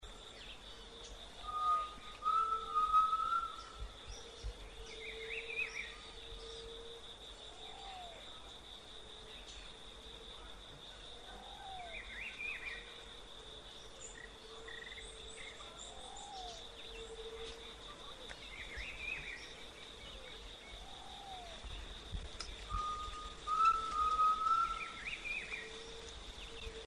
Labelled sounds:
Undulated Tinamou (Crypturellus undulatus)
- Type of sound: call
- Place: Quebrada Upaquihua (Tarapoto) San Martin, Peru
- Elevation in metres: 400
- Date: 2007-09-20 09:00